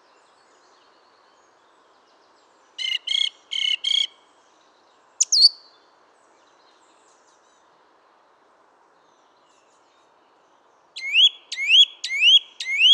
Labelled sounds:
Song Thrush (Turdus philomelos)
- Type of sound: song